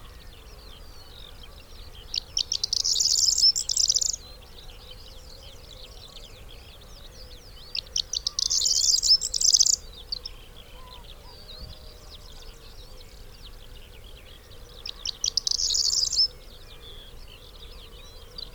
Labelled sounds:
Corn Bunting (Emberiza calandra)
- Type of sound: song